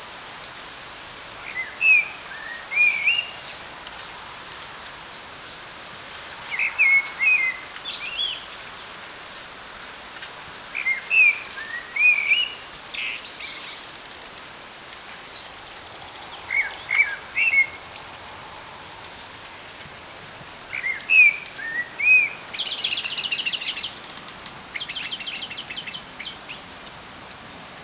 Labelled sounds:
Common Blackbird (Turdus merula)
- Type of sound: call, song
- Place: Santa Maria (near Tavira), Tavira, Faro, Portugal
- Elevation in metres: 10
- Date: 2019-04-10 20:13